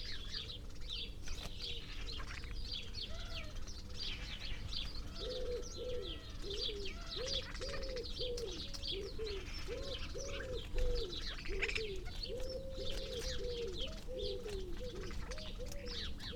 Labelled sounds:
Common Starling (Sturnus vulgaris)